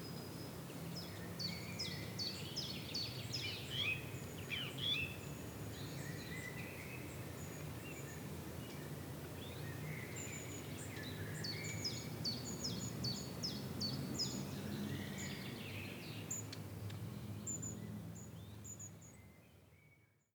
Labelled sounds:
Song Thrush (Turdus philomelos)
- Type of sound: song